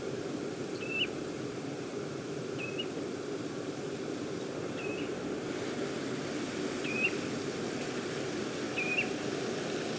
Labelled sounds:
Common Ringed Plover (Charadrius hiaticula)
- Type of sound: nocturnal flight call
- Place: Ottignies-Louvain-la-Neuve, Brabant Wallon, Wallonie, Belgium
- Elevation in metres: 120
- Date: 2020-10-02 02:22